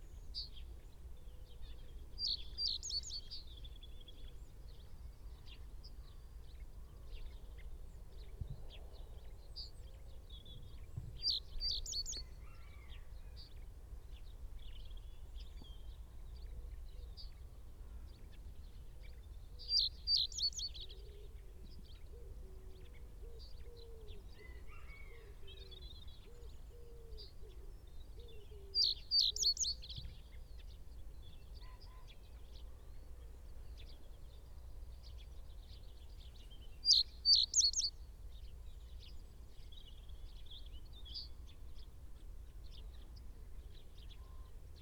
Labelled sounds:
Common Reed Bunting (Emberiza schoeniclus)
- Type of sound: song